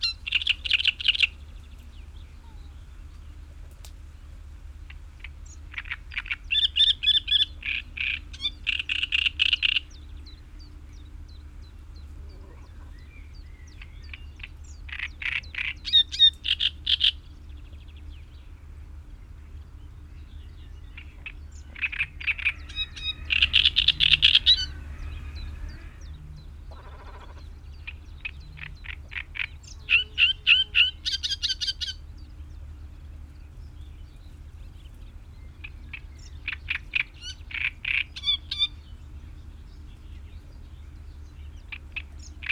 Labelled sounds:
Great Reed Warbler (Acrocephalus arundinaceus)
- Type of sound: song